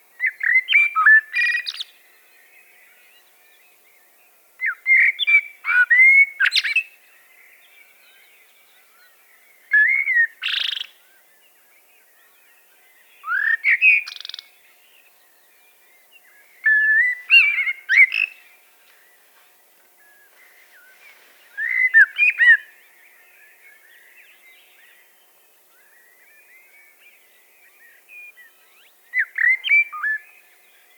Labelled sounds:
Common Blackbird (Turdus merula)